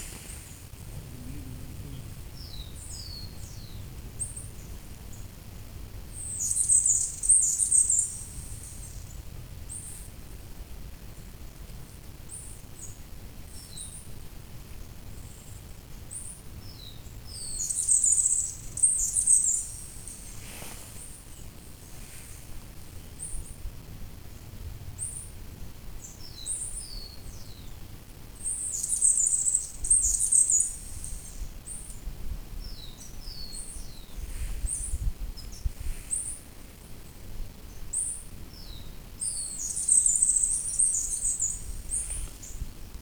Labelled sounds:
Slaty Finch (Haplospiza rustica)